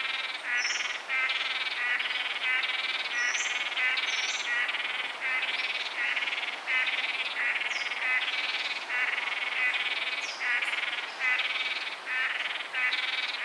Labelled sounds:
Blue-backed Manakin (Chiroxiphia pareola)
- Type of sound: song